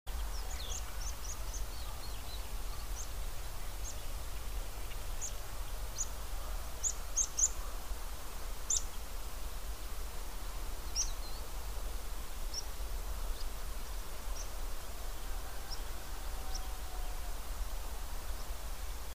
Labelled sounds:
Meadow Pipit (Anthus pratensis)
- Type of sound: flight call
- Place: espartinas, sevilla, andalucía, Spain
- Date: 2017-01-07
- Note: Grabado por audiotrampeo en un olivar avandonado cerca del pueblo donde la gente va a pasear y sacar sus mascotas